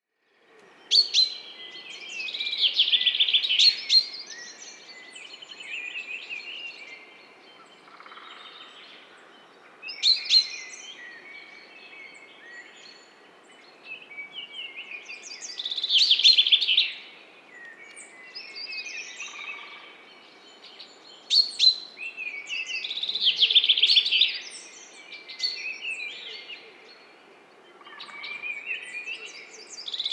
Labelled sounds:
Common Chaffinch (Fringilla coelebs)
- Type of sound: call, song
- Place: Sierra de Cazorla Comarca (near Cazorla), Jaén, Andalucía, Spain
- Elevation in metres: 1400
- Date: 2018-04-17 08:30